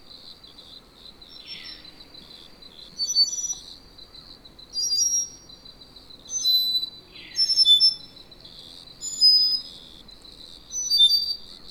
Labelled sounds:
Andean Solitaire (Myadestes ralloides)
- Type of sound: song